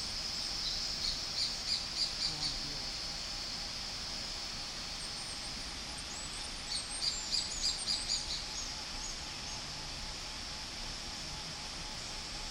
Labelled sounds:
Uniform Treehunter (Thripadectes ignobilis)
- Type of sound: song